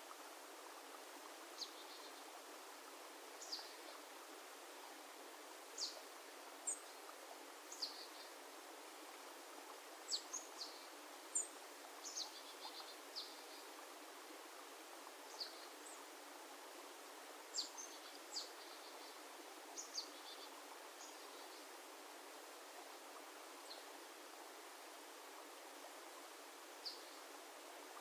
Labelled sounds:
Marsh Tit (Poecile palustris)
- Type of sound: call